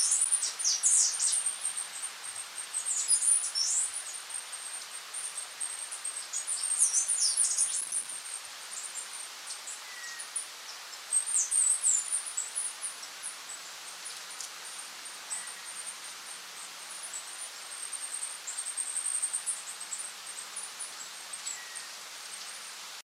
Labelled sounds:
White-browed Brushfinch (Arremon torquatus)
- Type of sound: song